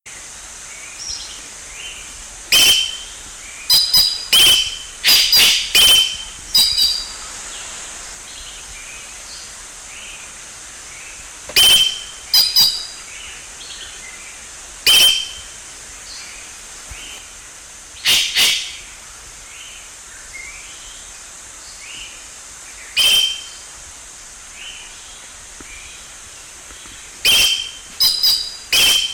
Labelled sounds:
Sri Lanka Blue Magpie (Urocissa ornata)
- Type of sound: call
- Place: Martin's Lodge area, Sri Lanka
- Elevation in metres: 440
- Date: 2007-03-08 09:00
- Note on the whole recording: Up to 7 birds together in trees, right below old entrance gate to Sinharaja